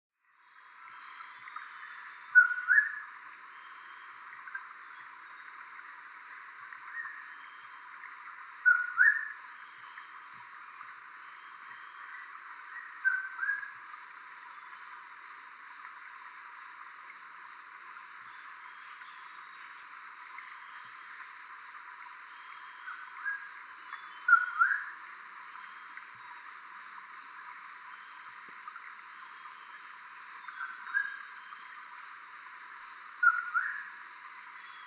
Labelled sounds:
Rusty-naped Pitta (Hydrornis oatesi)
- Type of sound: song
- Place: Bishop trail. Fraser's Hill (Bukit Fraser), Pahang, Malaysia
- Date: 2014-05-26 09:00